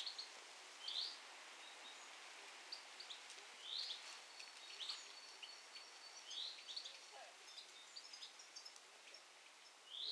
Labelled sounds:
Great Tit (Parus major)
- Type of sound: song